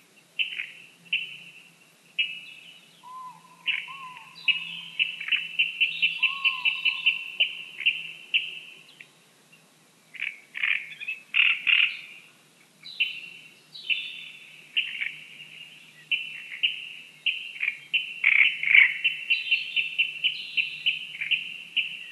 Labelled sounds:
Water Rail (Rallus aquaticus)
- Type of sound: song